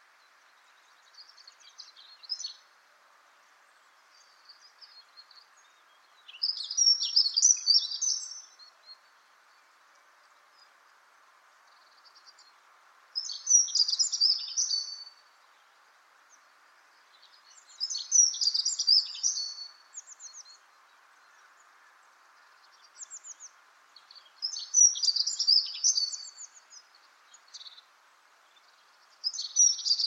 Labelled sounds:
Dunnock (Prunella modularis)
- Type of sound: song